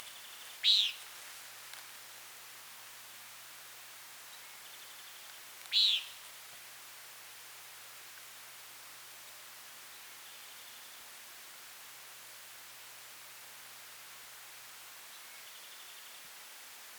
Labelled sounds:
Common Nighthawk (Chordeiles minor)
- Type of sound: call
- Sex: male
- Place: Mount Byrant, Klamath County, Oregon, United States
- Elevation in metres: 1500
- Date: 2022-06-06 10:07